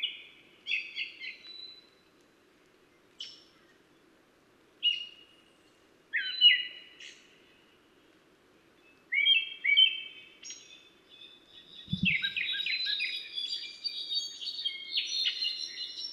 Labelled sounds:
Black Thrush (Turdus infuscatus)
- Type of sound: song